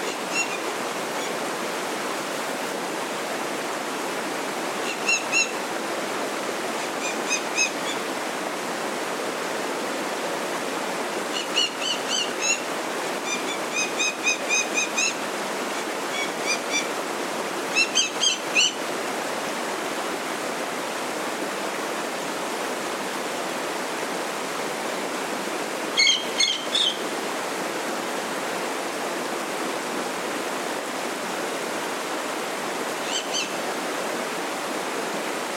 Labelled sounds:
Red-throated Parakeet (Psittacara rubritorquis)
- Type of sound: call